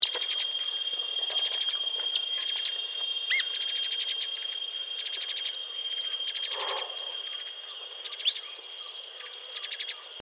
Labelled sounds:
Tooth-billed Wren (Odontorchilus cinereus)
- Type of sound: call
- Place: Cristalino Jungle Lodge, MT, Brazil
- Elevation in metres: 250
- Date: 2009-09-03 08:15